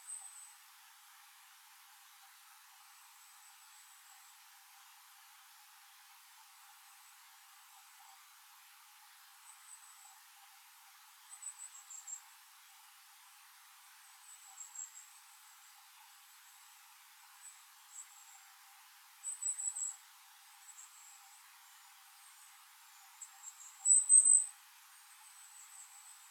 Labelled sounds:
Long-tailed Tit (Aegithalos caudatus)
- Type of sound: call